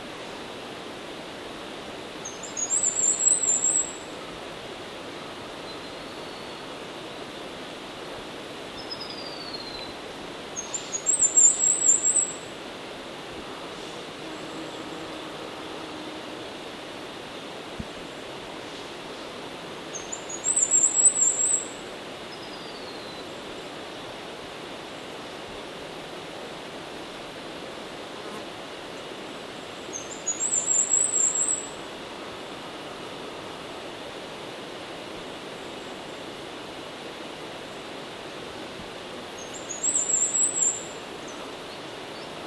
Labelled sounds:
Sunda Warbler (Phylloscopus grammiceps)
- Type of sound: song
- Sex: male
- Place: Gede Pangrango National Park, West Java Province, Java, Indonesia
- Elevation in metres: 1700
- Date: 2015-04-19 09:00